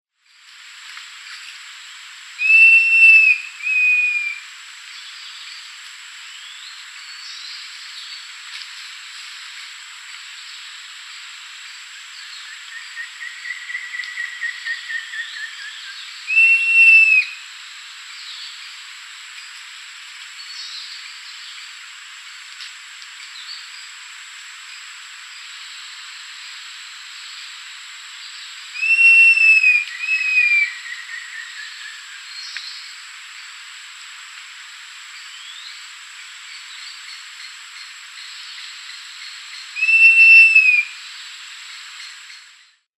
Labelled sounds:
Cinereous Mourner (Laniocera hypopyrra)
- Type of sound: call
- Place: Caño Colorado, Monagas, Venezuela
- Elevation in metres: 0
- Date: 1994-08-25
- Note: ID certainty 100%. (Archiv. tape 10 side B track 38 seq. B)